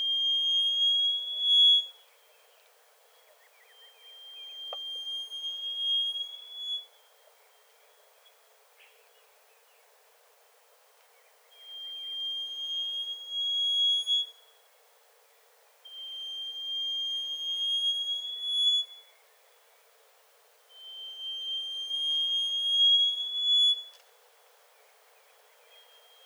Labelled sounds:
Black-and-gold Cotinga (Lipaugus ater)
- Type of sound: song